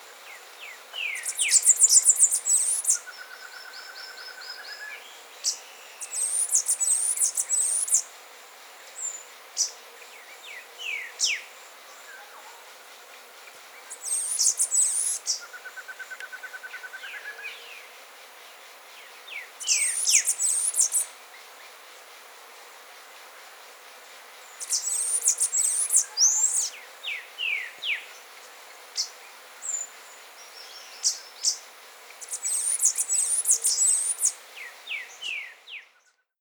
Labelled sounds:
Bananaquit (Coereba flaveola)
- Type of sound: song
- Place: Mana Dulce, Cundinamarca, Colombia
- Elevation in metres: 380
- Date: 2020-03-20 16:30